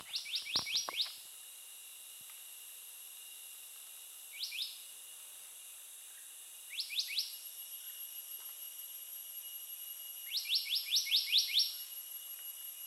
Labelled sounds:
Black-naped Monarch (Hypothymis azurea)
- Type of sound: song
- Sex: male
- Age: adult
- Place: Beluran District (near Beluran), Bahagian Sandakan, Sabah, Malaysia
- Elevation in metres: 700
- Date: 2023-03-26 12:32